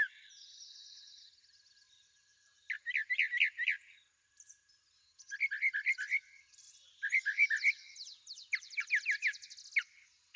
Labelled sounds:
Northern Mockingbird (Mimus polyglottos)
- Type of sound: song